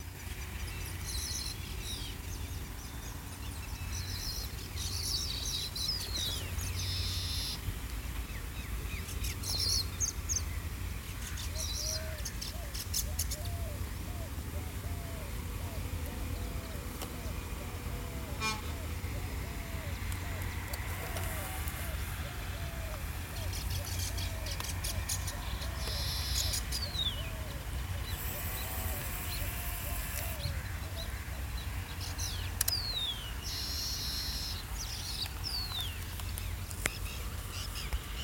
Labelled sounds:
Baya Weaver (Ploceus philippinus)
- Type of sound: call, song
- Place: Kadapa, Andhra Pradesh, India
- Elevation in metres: 150
- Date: 2019-06-03 08:00